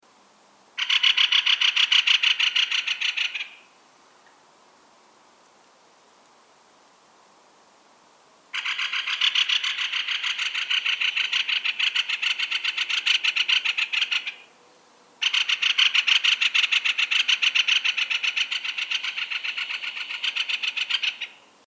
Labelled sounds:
Great Spotted Woodpecker (Dendrocopos major)
- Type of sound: agitation call, alarm call
- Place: Pierra Avoi Forest, Verbier, Bagnes, Valais, Switzerland
- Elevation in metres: 1800
- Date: 2018-03-06 17:00
- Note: Response of unseen bird to recording of Three-toed Woodpecker. Several pines with pecking traces (circular around stem, slightly rising) suggest Three-toed Woodpecker presence in the area, but unsure whether recording is from this species. EDIT : based on other recordings and suggestions of XC users, this is most likely a recording of an agitated Great Spotted Woodpecker